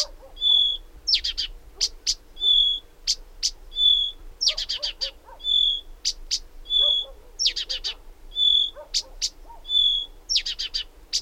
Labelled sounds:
Blyth's Reed Warbler (Acrocephalus dumetorum)
- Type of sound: song